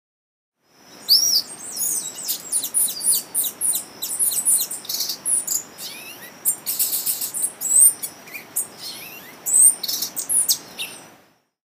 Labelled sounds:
Violaceous Euphonia (Euphonia violacea)
- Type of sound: song
- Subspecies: aurantiicollis
- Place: Guarau, Peruibe, Sao Paulo, Brazil
- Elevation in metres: 135
- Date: 2021-09-14 06:19